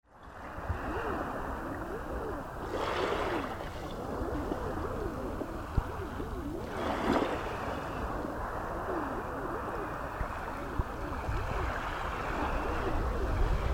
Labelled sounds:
Common Eider (Somateria mollissima)
- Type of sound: call
- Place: Liseleje, Halsnæs Municipality, Denmark
- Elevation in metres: 0
- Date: 2014-11-09 09:00
- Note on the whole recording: habitat: shoreline behaviour: over 200 birds swimming in the sea 150-200 meters from the coast